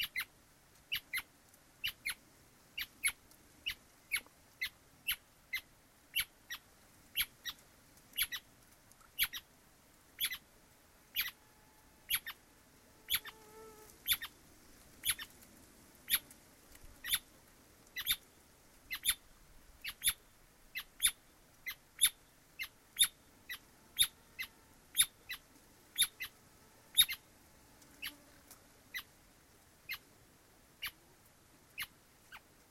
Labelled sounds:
Brasilia Tapaculo (Scytalopus novacapitalis)
- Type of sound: song